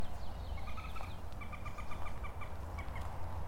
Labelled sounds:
Common Moorhen (Gallinula chloropus)
- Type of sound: call
- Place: Alt Camp (near El Pla de Santa Maria), Tarragona, Catalunya, Spain
- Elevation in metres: 320
- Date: 2020-09-21 08:00